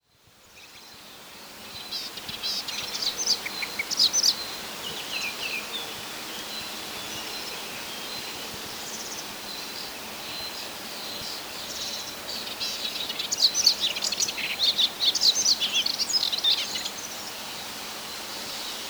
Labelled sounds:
Melodious Warbler (Hippolais polyglotta)
- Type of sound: imitation, song
- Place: Salino, TE, Italy
- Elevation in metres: 20
- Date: 2021-06-16 14:00